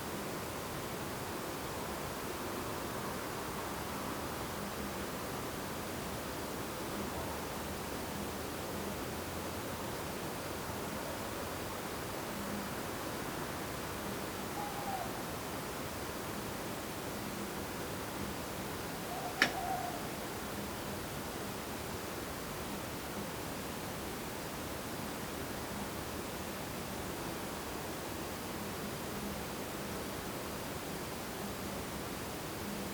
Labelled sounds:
Tawny Owl (Strix aluco)
- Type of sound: song